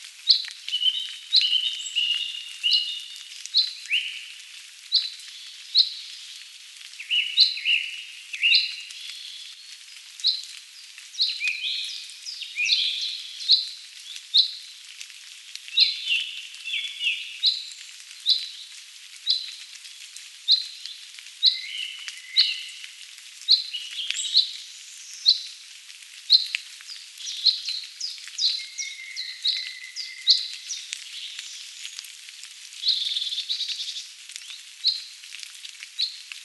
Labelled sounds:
Common Chaffinch (Fringilla coelebs)
- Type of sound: alarm call